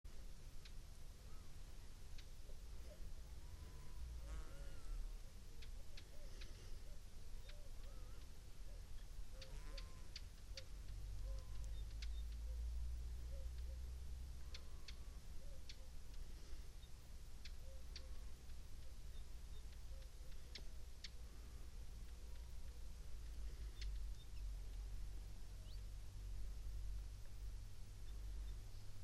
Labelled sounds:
Eastern Subalpine Warbler (Curruca cantillans)
- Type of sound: call
- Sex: male
- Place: Oued Jenna, Aousserd road, Morocco
- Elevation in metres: 280
- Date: 2017-03-11 07:00
- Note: One of many migrants present in the acacias along the wadi